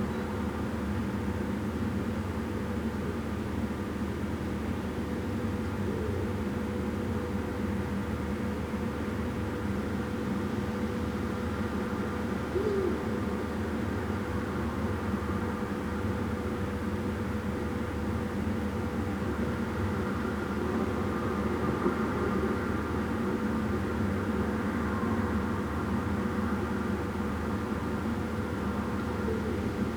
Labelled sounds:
Eurasian Eagle-Owl (Bubo bubo)
- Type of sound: song